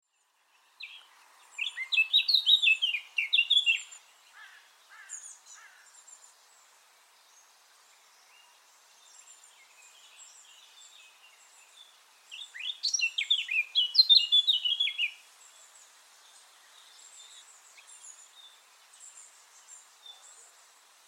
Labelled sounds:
Eurasian Blackcap (Sylvia atricapilla)
- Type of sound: song
- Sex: male
- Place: Margem do Rio Minho, Vila Nova de Cerveira, Viana do Castelo, Portugal
- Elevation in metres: 0
- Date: 2022-06-18 12:45